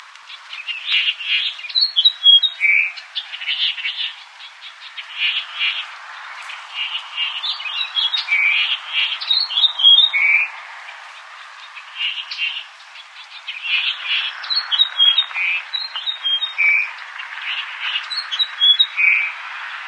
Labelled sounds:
Brown-throated Wattle-eye (Platysteira cyanea)
- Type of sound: Song
- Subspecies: cyanea
- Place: Winneba Plains, Ghana
- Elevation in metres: 80
- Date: 2012-03-09 09:29